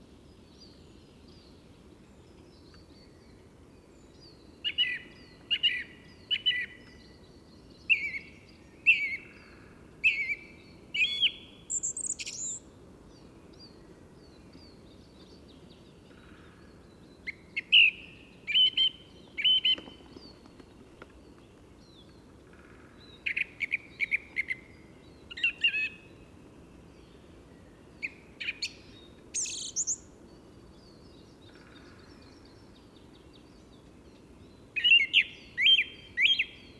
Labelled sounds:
Song Thrush (Turdus philomelos)
- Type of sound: song